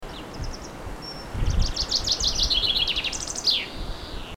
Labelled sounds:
Common Chaffinch (Fringilla coelebs)
- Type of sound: song
- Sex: male
- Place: London Borough of Tower Hamlets (near London), Greater London, England, United Kingdom
- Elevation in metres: 0
- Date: 2014-03-22 08:00